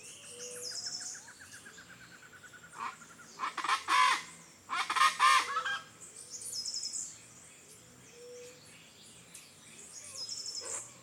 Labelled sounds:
Rufous-vented Chachalaca (Ortalis ruficauda)
- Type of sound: call